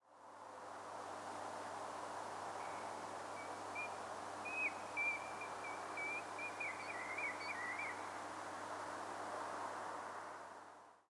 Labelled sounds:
European Golden Plover (Pluvialis apricaria)
- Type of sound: nocturnal flight call
- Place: Tartu, Tartu City, Tartu maakond, Estonia
- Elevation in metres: 70
- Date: 2023-04-21 00:30